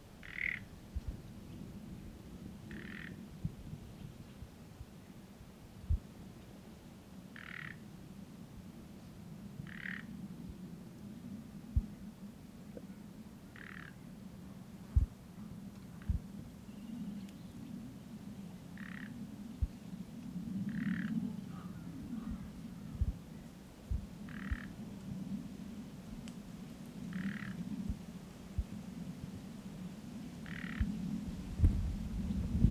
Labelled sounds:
Common Nightingale (Luscinia megarhynchos)
- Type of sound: call